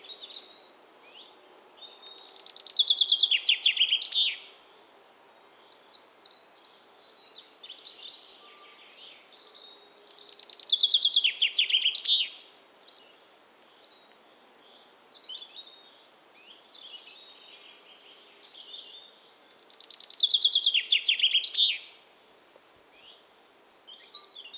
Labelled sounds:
Common Chaffinch (Fringilla coelebs)
- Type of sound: song